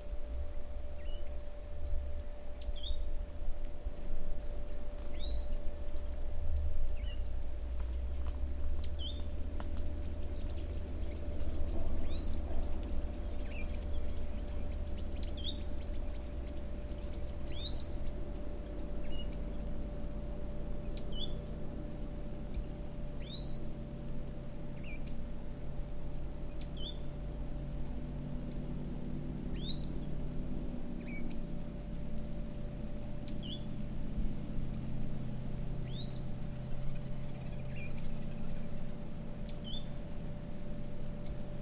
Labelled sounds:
Grey-browed Brushfinch (Arremon assimilis)
- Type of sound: song